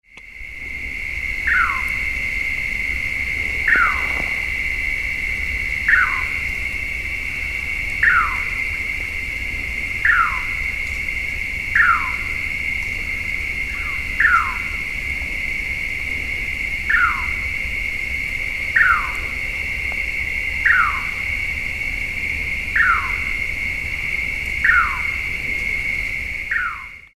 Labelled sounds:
Eared Poorwill (Nyctiphrynus mcleodii)
- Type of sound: song
- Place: Montitlán, Cuauhtémoc Municipality, Colima, Colima, Mexico
- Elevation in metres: 2000
- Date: 2021-04-17 01:30